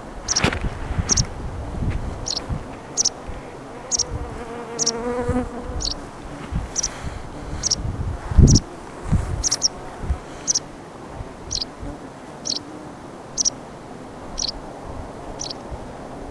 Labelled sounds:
White Wagtail (Motacilla alba)
- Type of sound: alarm call